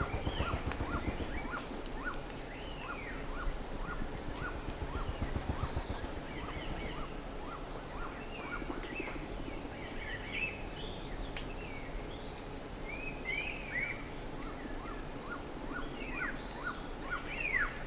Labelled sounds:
Andean Guan (Penelope montagnii)
- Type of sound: call